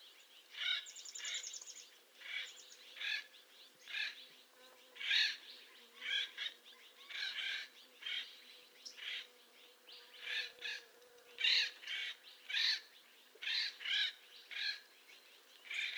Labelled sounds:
Acorn Woodpecker (Melanerpes formicivorus)
- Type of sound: call